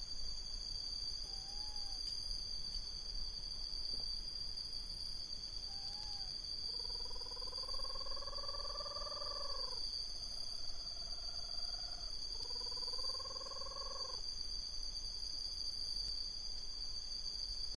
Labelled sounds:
West Peruvian Screech Owl (Megascops roboratus)
- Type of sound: song